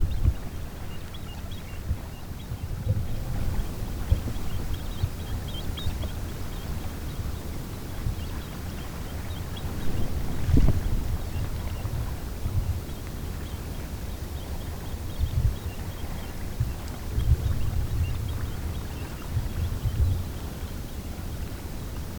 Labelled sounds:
Western Grebe (Aechmophorus occidentalis)
- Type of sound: begging call
- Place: Hope Lake, Glacier County, Montana, United States
- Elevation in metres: 1200
- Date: 2016-09-11 13:17